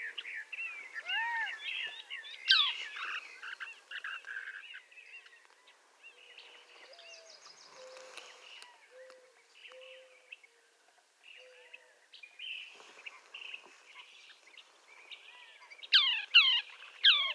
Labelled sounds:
Cassin's Kingbird (Tyrannus vociferans)
- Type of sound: call